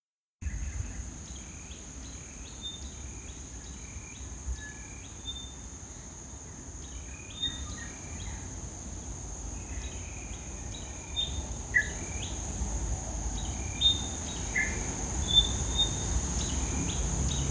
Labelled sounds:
Dark-necked Tailorbird (Orthotomus atrogularis)
- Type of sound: song
- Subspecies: atrogularis
- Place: Stapok area of Batu Kawa, Bahagian Kuching, Sarawak, Malaysia
- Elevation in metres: 20
- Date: 2018-11-24 06:57
- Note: Bird calling from quite a distance among dense undergrowth. Perhaps there might be more than one bird there